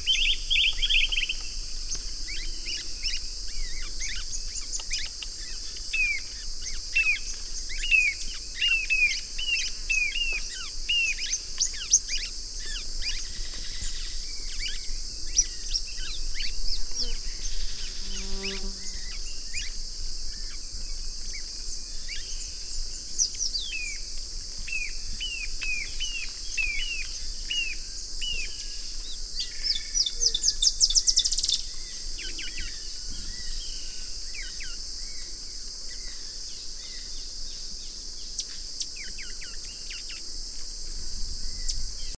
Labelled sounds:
Sclater's Antwren (Myrmotherula sclateri)
- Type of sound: song